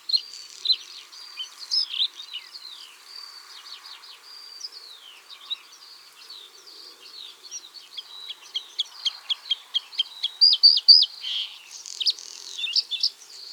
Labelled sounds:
Bluethroat (Luscinia svecica)